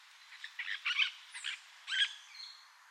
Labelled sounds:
Olive-throated Parakeet (Eupsittula nana)
- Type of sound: call
- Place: Wiltshire, Saint James Parish, Jamaica
- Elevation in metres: 280
- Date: 2016-03-11 07:30